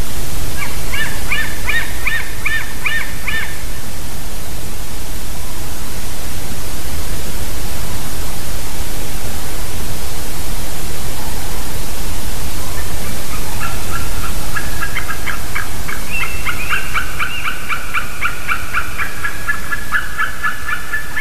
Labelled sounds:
White-tailed Eagle (Haliaeetus albicilla)